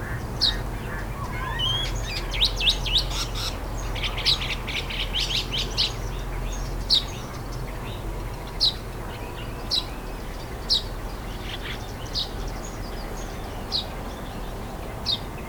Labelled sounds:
Daurian Starling (Agropsar sturninus)